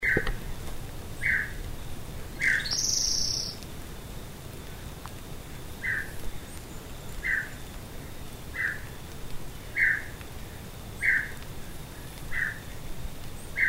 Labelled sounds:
Tawny-breasted Tinamou (Nothocercus julius)
- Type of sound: song
- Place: Reserva Ecológica San Sebastián La Castellana Envigado, Antioquia, Colombia
- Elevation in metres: 2800
- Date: 2016-07-13 09:00
- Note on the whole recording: Muy vocales